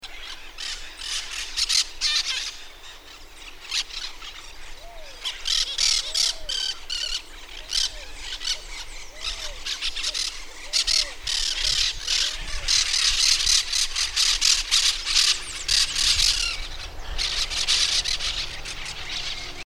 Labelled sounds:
Brown-throated Parakeet (Eupsittula pertinax)
- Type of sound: song
- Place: left bank of Rio Uraricuera, just east of BR-174, Roraima, Brazil
- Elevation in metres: 80
- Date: 2017-01-26 09:00